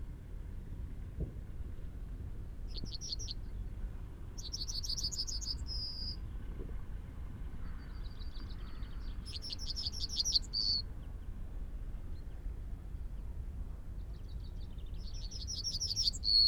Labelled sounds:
Yellowhammer (Emberiza citrinella)
- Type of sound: song
- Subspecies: citrinella
- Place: Ryedale District (near West Lutton), North Yorkshire, England, United Kingdom
- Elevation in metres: 80
- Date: 2023-02-23 07:25